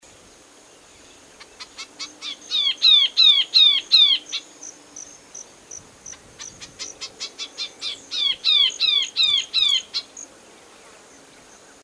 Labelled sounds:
Grey-eyed Greenlet (Hylophilus amaurocephalus)
- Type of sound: call
- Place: Tianguá, Serra da Ibiapaba, state of Ceará., Brazil
- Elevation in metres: 750
- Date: 1998-03-13 06:49